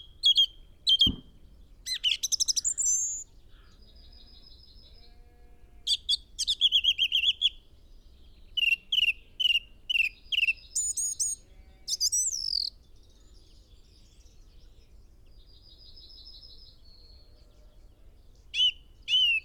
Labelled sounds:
Song Thrush (Turdus philomelos)
- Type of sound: song